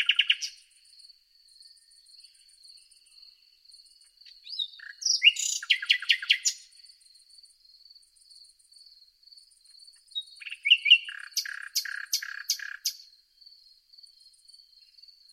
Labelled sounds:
Common Nightingale (Luscinia megarhynchos)
- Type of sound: song